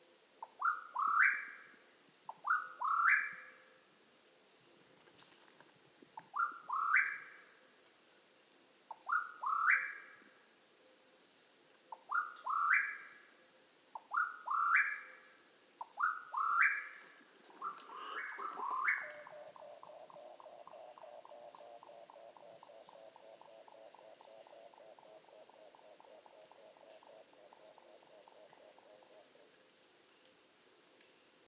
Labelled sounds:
Mexican Whip-poor-will (Antrostomus arizonae)